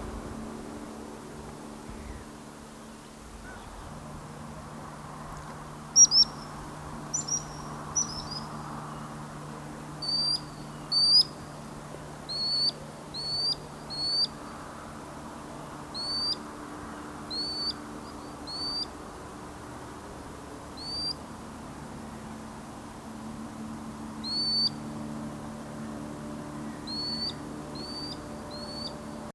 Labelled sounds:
Common Sandpiper (Actitis hypoleucos)
- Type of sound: Call